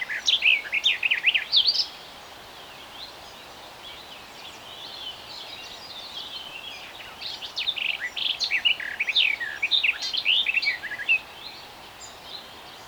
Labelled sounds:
Garden Warbler (Sylvia borin)
- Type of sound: song